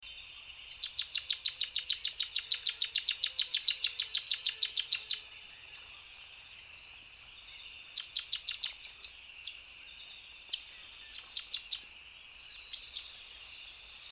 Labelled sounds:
Tawny-flanked Prinia (Prinia subflava)
- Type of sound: call
- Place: North Swaka Forest Reserve, Mkushi, Central Province, Zambia
- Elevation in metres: 1200
- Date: 2023-12-17